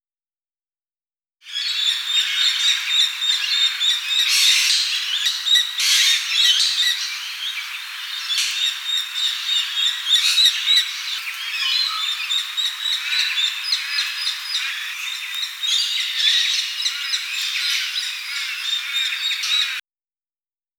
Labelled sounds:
Australian Hobby (Falco longipennis)
- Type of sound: flight call
- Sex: male
- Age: adult
- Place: Belair National Park (near Belair), City of Mitcham, South Australia, Australia
- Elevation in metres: 360
- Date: 2020-10-19 07:00
- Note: An adult bird which was calling frequently while perched high on an exposed vertical dead branch. It did fly off and called on the wing. It returned to the same perch site , this time with a prey item. The prey plumage looked very much like that of a New Holland honeyeater. This bird was very near to a stick nest high in a gum tree . A female A H was sitting on the nest. The adult male was very loud when it was in the vicinity of the nest. High Pass filter 1000hrz to 12db. Normalization -3db